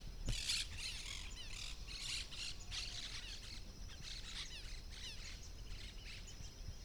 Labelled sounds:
Monk Parakeet (Myiopsitta monachus)
- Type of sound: flight call, song
- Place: Colón, Departamento Colón, Entre Ríos, Argentina
- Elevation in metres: 10
- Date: 2020-03-21 11:00